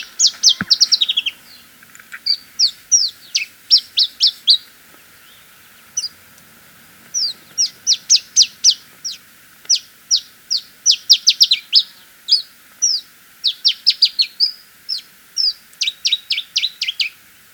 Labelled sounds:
Brown Woodland Warbler (Phylloscopus umbrovirens)
- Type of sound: song
- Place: X47M+92 مكان جميل للتنزه, Tanomah 62713, Saudi Arabia
- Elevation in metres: 2500
- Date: 2023-05-08 12:00